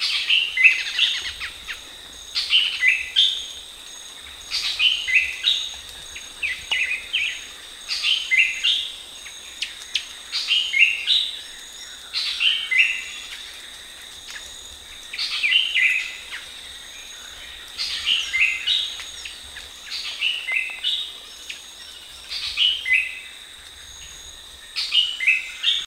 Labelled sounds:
Shining Drongo (Dicrurus atripennis)
- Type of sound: song